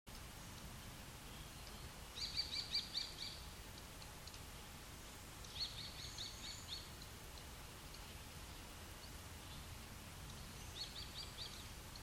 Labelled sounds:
Common Kestrel (Falco tinnunculus)
- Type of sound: flight call
- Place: universidad pablo olavide, sevilla, andalucía, Spain
- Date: 2015-10-30
- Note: Esta universidad cuenta con un campus muy rico en biodiversidad ya que es un pequeño mosaico de ecosistemas. Dispone de dos pequeñas lagunas irrigadas por el llamado Canal de los presos. Además tiene un bosquete de pinos, una zona adehesada con árboles variados incluídos Ficus, Morus, populus, Arbutus, Olea, y una zona de pastizal abierto. los mismos edificios al estar rodeados de naturaleza también son un hábiytat en sí mismos. La Sociedad Española de Ornitología ha montado allí una delegación y hay diversos proyectos de alumnos y profesores relacionados con la naturaleza